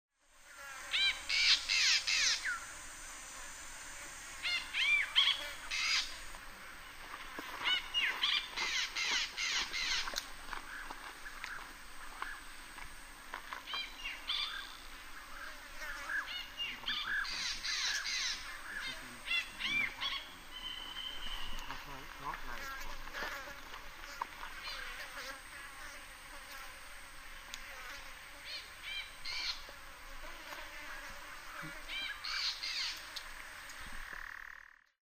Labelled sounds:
Glossy-backed Drongo (Dicrurus divaricatus)
- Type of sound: song
- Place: Mole National Park, Ghana
- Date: 2022-03-15 19:00